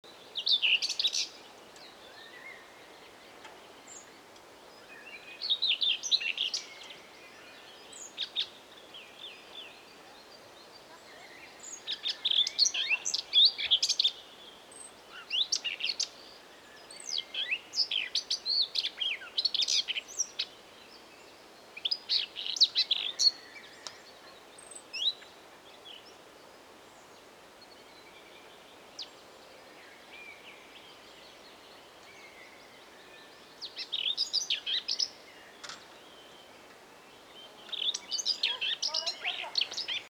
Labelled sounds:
Common Whitethroat (Curruca communis)
- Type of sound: song
- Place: Inowłódz, Dolina Pilicy, Poland
- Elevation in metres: 180
- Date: 2012-06-09 10:05